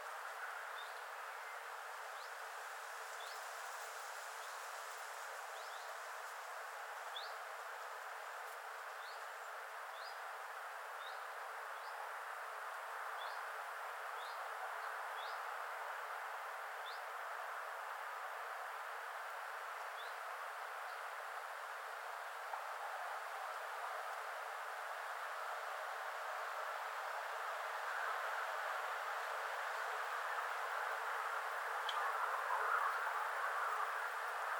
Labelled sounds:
Common Chiffchaff (Phylloscopus collybita)
- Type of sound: call